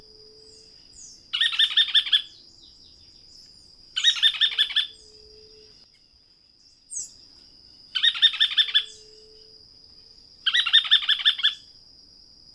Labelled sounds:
White-eyed Foliage-gleaner (Automolus leucophthalmus)
- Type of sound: call, song
- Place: Lençóis Paulista, São Paulo, Brazil
- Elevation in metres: 600
- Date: 2019-01-07 07:30